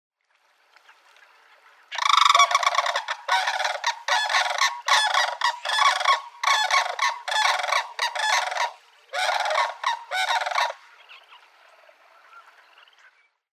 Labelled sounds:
Sandhill Crane (Antigone canadensis)
- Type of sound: call
- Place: Viera Wetlands, Florida, United States
- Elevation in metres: 10
- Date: 2013-12-01 07:06
- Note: calls from a pair roosting with 100 birds in the large and shallow pond